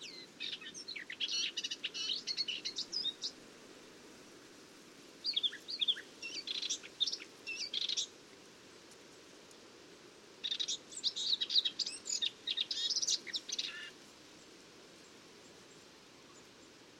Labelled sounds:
Eurasian Blackcap (Sylvia atricapilla)
- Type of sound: song